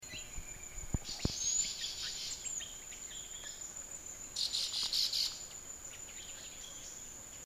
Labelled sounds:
Burmese Nuthatch (Sitta neglecta)
- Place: Prey Srorng Community Forest, Oddar Meanchey Province, Cambodia
- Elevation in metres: 60
- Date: 2010-11-19 07:40
- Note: birds present but not seen calling - only 95% sure of ID